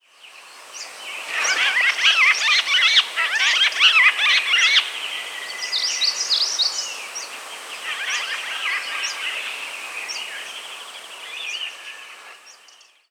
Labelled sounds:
Large Cuckooshrike (Coracina macei)
- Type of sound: flight call
- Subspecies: siamensis
- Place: Doi Lang West Slope, Doi Pha Hom Pok National Park, Fang, Chiang Mai, Thailand
- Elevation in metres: 1700
- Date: 2019-02-24 07:31